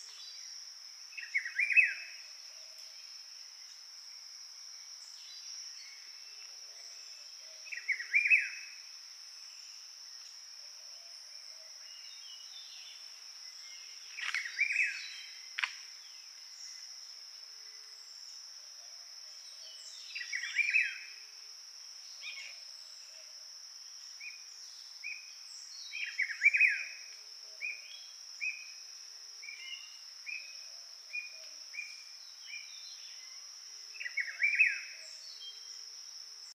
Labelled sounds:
Squirrel Cuckoo (Piaya cayana)